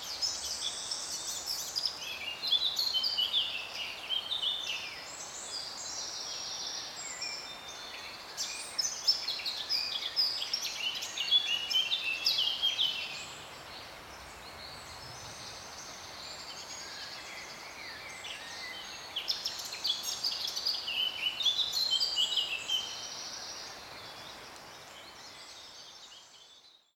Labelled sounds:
Eurasian Blackcap (Sylvia atricapilla)
- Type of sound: song